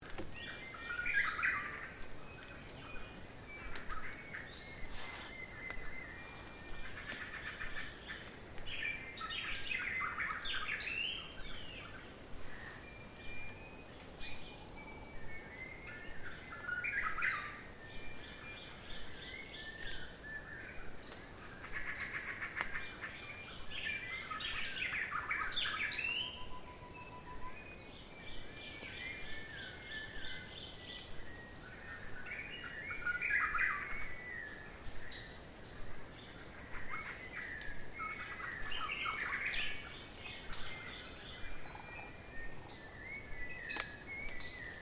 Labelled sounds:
Yellow Longbill (Macrosphenus flavicans)
- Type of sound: song
- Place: Mbam et Djerem National Park, WCS research station for Chimpanzee studies, main camp, Cameroon
- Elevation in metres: 750
- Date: 2019-03-04 09:00
- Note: More cuts of the males in forest interior, but from a different position. However, same habitat conditions